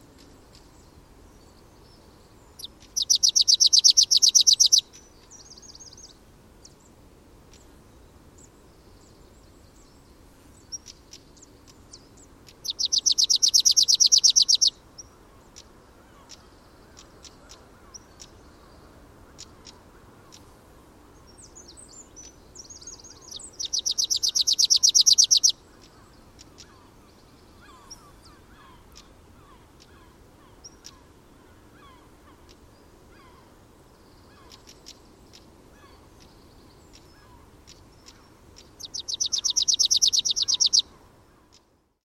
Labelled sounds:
Cirl Bunting (Emberiza cirlus)
- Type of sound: song